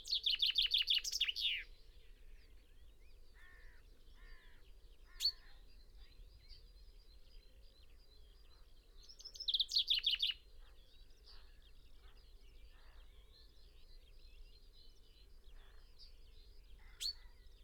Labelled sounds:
Common Chaffinch (Fringilla coelebs)
- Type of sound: call, song
- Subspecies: coelebs
- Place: Ryedale District (near Helperthorpe), North Yorkshire, England, United Kingdom
- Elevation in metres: 80
- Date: 2018-04-08 05:08